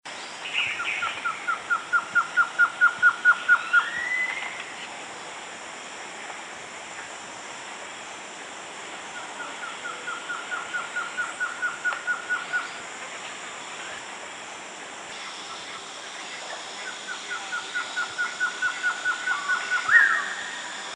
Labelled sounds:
Blue-crowned Trogon (Trogon curucui)
- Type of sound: song
- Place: Rio Chandless, Parque Estadual Chandless, Manoel Urbano, Acre, Brazil
- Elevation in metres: 220
- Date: 2008-02-20 9:11
- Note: DCB 605-15b